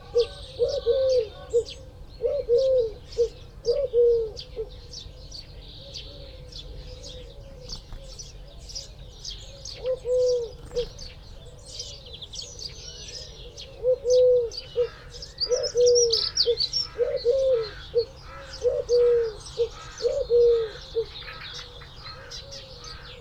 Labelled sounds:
Eurasian Collared Dove (Streptopelia decaocto)